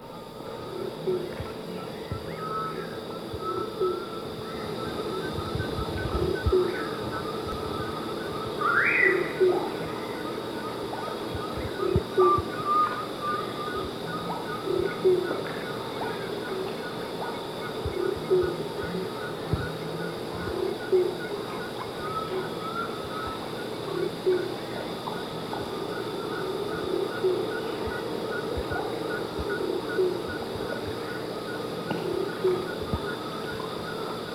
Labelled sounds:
Nacunda Nighthawk (Chordeiles nacunda)
- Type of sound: song
- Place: Pantanal, Pixaim area, Mato Grosso, Brazil
- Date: 2005-07-30 05:45
- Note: ID certainty 100%. (Archiv. tape 377 side B track 37 seq. A)